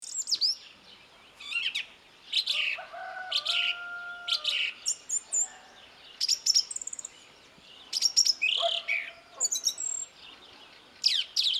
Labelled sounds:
Song Thrush (Turdus philomelos)
- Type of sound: song
- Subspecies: philomelos
- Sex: male
- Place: Toky, Pidvolochys'kyi district, Ternopil's'ka oblast, Ukraine
- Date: 2017-03-29 07:15